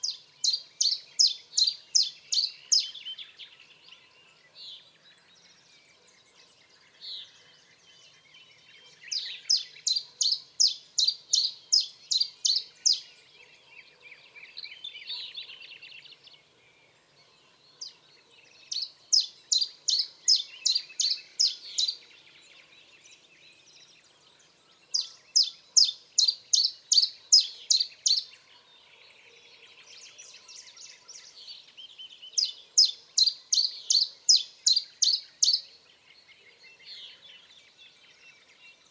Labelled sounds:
Common Chiffchaff (Phylloscopus collybita)
- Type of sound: song